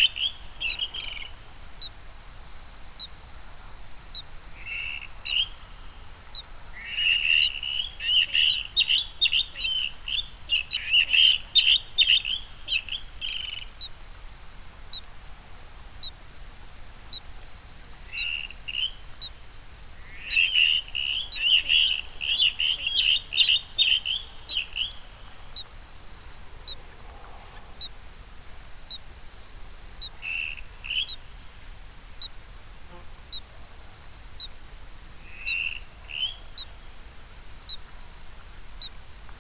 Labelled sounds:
Plumbeous Rail (Pardirallus sanguinolentus)
- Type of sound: song